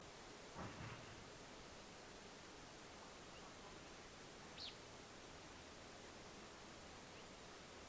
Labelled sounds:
Richard's Pipit (Anthus richardi)
- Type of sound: call
- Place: Bulgan, Ömnögovi, Mongolia
- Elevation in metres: 1400
- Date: 2017-05-21 18:00